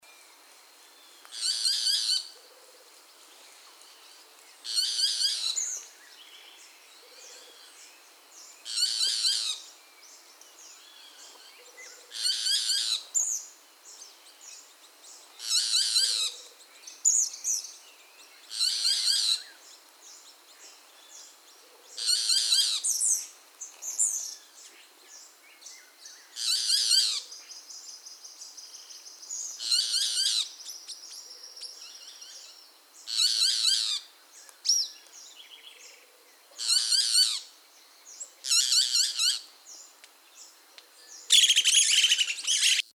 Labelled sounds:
Boat-billed Flycatcher (Megarynchus pitangua)
- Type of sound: call, duet
- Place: Hotel Donati, Itatiaia NP, Rio de Janeiro state, Brazil
- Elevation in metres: 950
- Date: 2006-11-16 08:00
- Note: Natural calls first from one bird, then from a pair, from edge of clearing in humid montane forest